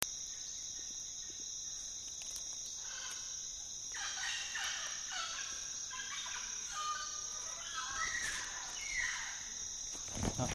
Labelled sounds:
Southern Mealy Amazon (Amazona farinosa)
- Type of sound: song, dusk song
- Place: Santa Cecilia, Serrania de San Lucas, Colombia
- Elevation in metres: 1550
- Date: 2010-01-08 17:30